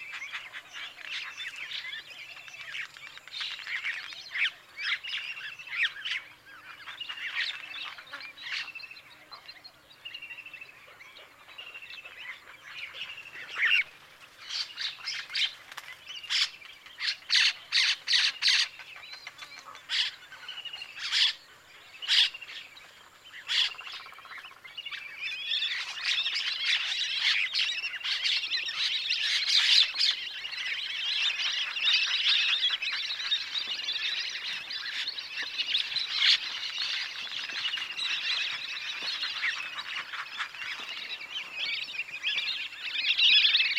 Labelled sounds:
Bank Myna (Acridotheres ginginianus)
- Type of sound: call